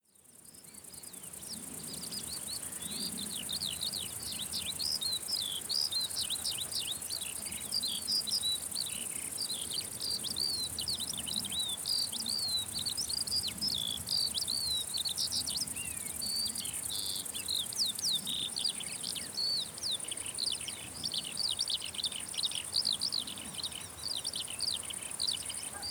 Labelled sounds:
Eurasian Skylark (Alauda arvensis)
- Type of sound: song
- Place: Ludwigsburg (near Eberdingen), Stuttgart, Baden-Württemberg, Germany
- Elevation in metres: 360
- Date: 2017-06-26 21:57
- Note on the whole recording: Evening concert of skylarks and crickets at the end of a hot day. Farmland. High-pass filter 75 Hz 48 dB, 1000 Hz 6 dB